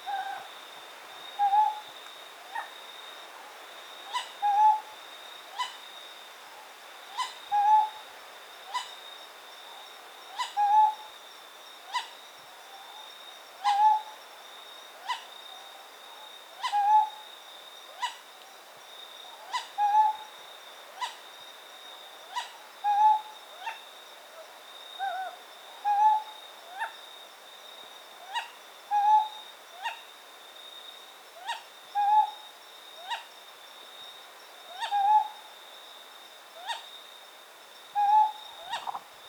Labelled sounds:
Ryukyu Scops Owl (Otus elegans)
- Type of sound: song